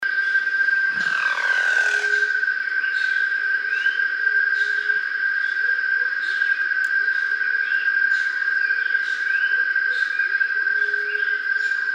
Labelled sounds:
Highland Guan (Penelopina nigra)
- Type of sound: call, flight display
- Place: Paval, Chiapas, Mexico
- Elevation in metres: 500
- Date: 2015-03-29 05:56
- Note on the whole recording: one display at start, best with whistle at 1:06 and display after 1:11; pre-sunrise